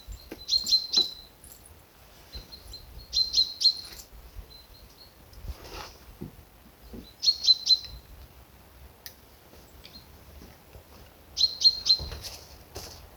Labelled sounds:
Common Chaffinch (Fringilla coelebs)
- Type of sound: call
- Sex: male
- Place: Gemeinde Lanzenkirchen (near Schleinz), Wiener Neustadt-Land, Niederösterreich, Austria
- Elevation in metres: 340
- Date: 2022-03-19 15:30